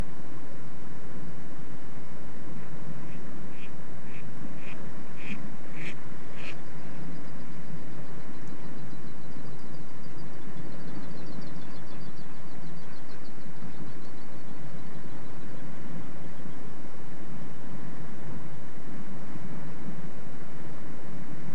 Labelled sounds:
Mallard (Anas platyrhynchos)
- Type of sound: nocturnal flight call
- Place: Ballyvoge, Cork, County Cork, Ireland
- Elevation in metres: 50
- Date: 2021-10-01 03:30